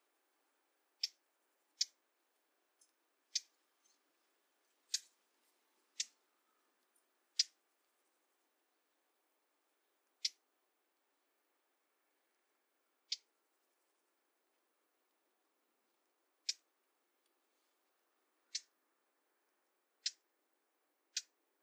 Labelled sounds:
Lesser Whitethroat (Curruca curruca)
- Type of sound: call
- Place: Oder-Spree (near Storkow), Brandenburg, Germany
- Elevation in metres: 40
- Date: 2023-08-11 10:36